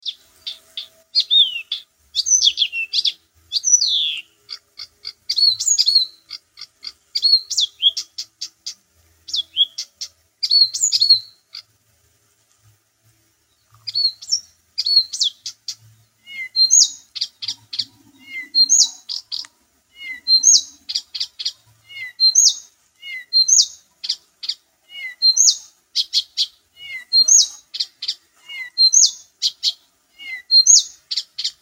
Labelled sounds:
Blyth's Reed Warbler (Acrocephalus dumetorum)
- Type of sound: song
- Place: Boberg, Säter Municipality, Dalarnas län, Sweden
- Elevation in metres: 120
- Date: 2019-05-26 00:30